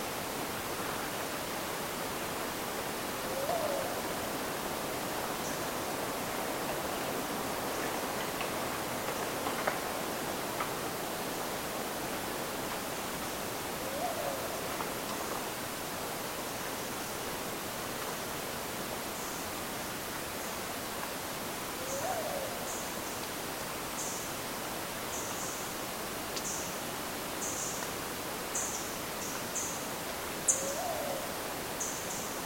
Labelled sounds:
African Wood Owl (Strix woodfordii)
- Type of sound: call